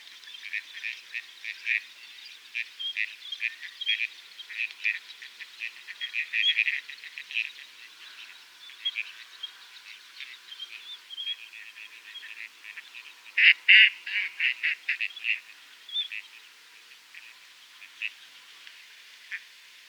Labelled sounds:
Gadwall (Mareca strepera)
- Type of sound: call, nocturnal flight call
- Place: Radonvilliers, Aube, Grand Est, France
- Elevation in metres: 140
- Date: 2022-01-01 00:00